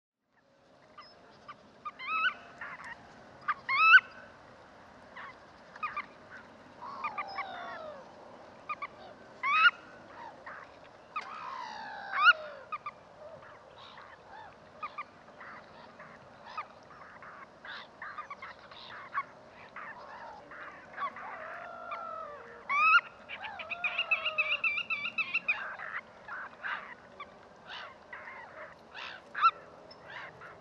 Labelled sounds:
Black-tailed Godwit (Limosa limosa)
- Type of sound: call
- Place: Uitkerkse polders, West-Vlaanderen, Belgium
- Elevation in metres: 0
- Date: 2008-03-23